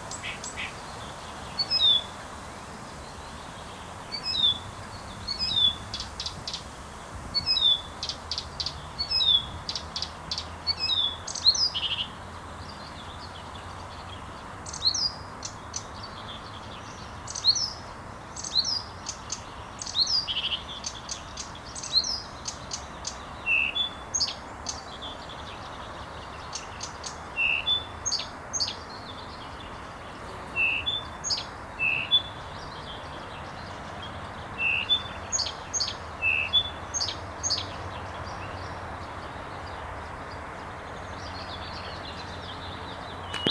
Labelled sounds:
Blyth's Reed Warbler (Acrocephalus dumetorum)
- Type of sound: song